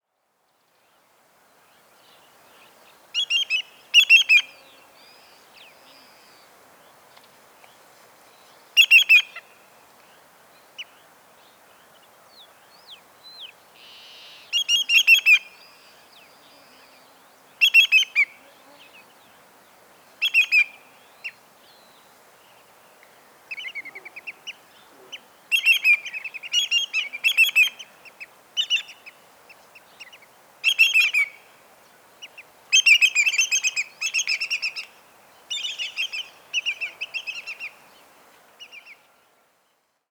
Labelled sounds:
Greater Yellowlegs (Tringa melanoleuca)
- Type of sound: alarm call, call, flight call
- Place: Desembocadura del rio Maipo, Chile
- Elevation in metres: 0
- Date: 2023-03-01 09:00